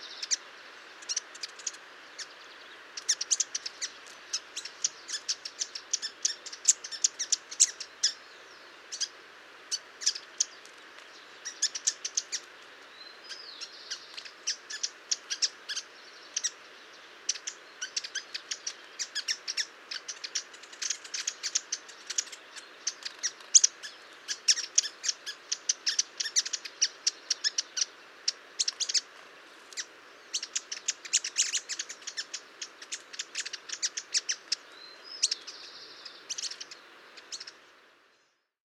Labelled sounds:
White-throated Tyrannulet (Mecocerculus leucophrys)
- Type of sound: agitated calls